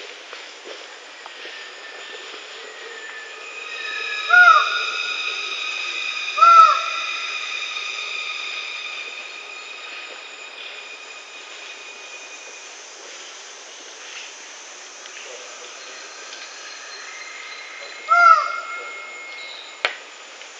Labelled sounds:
Twelve-wired Bird-of-paradise (Seleucidis melanoleucus)
- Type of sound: call